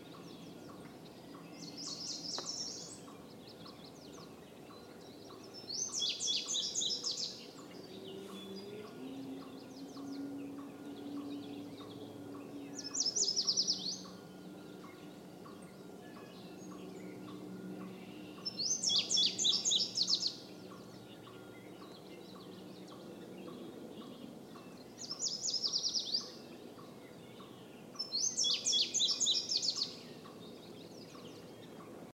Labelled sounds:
Indigo Bunting (Passerina cyanea)
- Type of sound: song